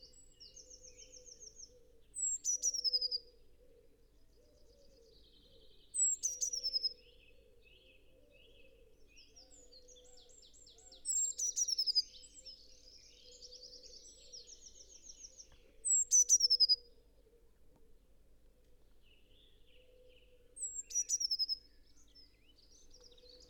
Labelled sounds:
Eurasian Blue Tit (Cyanistes caeruleus)
- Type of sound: song